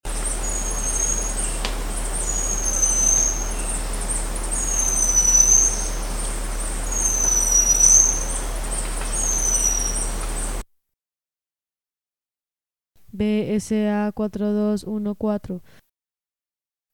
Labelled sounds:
Andean Laniisoma (Laniisoma buckleyi)
- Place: Territorio Kofán, Cuenca alta de los ríos Rumiyaco y Ranchería-Maloca Taita Querubín, Colombia
- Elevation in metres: 800
- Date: 1998-01-09